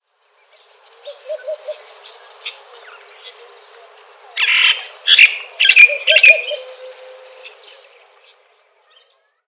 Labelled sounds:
Common Myna (Acridotheres tristis)
- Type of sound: call
- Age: adult
- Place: City of Matlosana (near Klerksdorp), Southern DC, North West, South Africa
- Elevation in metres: 1300
- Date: 2020-12-06 14:30
- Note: Calling from telephone wires in town